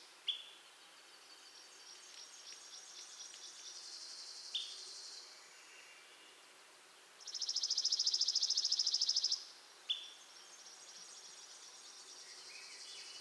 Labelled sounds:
Chipping Sparrow (Spizella passerina)
- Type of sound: song